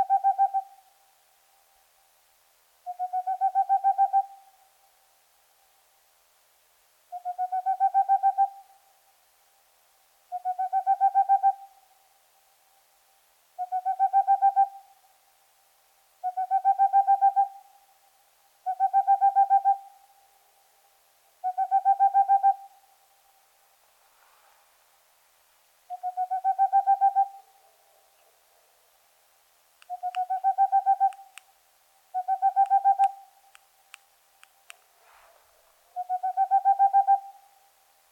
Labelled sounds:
Boreal Owl (Aegolius funereus)
- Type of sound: song